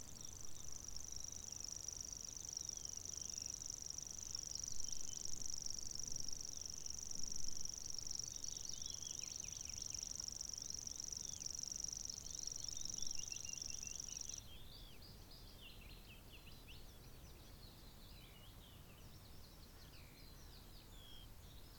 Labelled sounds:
Common Grasshopper Warbler (Locustella naevia)
- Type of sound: song